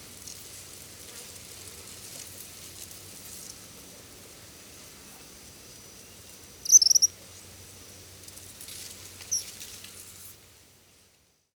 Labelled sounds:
Tropical Kingbird (Tyrannus melancholicus)